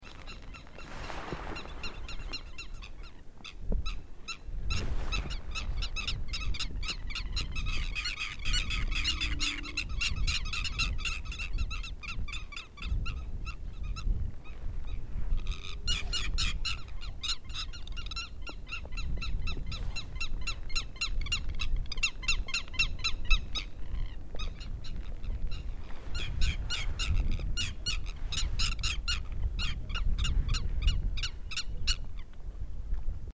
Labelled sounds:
Andean Lapwing (Vanellus resplendens)
- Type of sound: song
- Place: Abra Pampa, Cochinoca, Jujuy Province, Argentina
- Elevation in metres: 3500
- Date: 2013-01-20 12:00